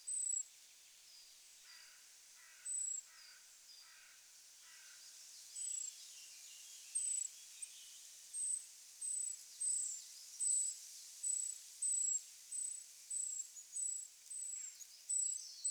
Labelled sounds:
Eurasian Treecreeper (Certhia familiaris)
- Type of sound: call